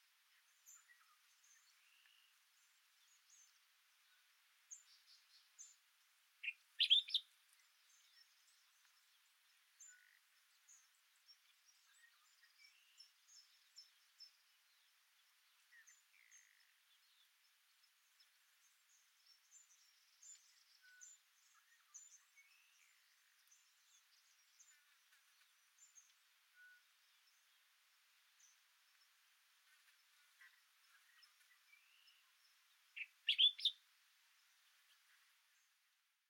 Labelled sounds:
Cape Bulbul (Pycnonotus capensis)
- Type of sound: song